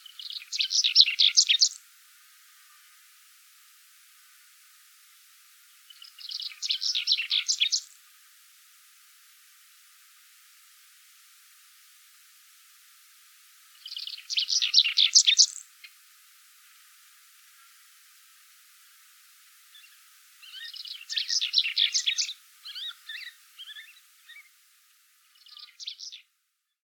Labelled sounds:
Lark-like Bunting (Emberiza impetuani)
- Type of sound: call
- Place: Emthanjeni Local Municipality, Bo-Karoo, Northern Cape, South Africa
- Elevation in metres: 1400
- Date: 2020-10-17 09:30